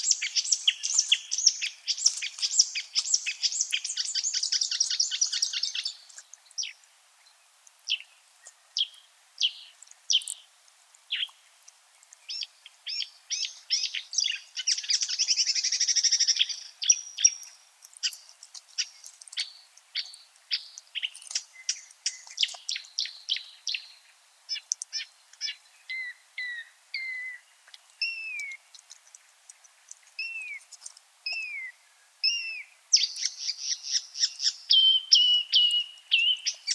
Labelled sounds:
Marsh Warbler (Acrocephalus palustris)
- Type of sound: song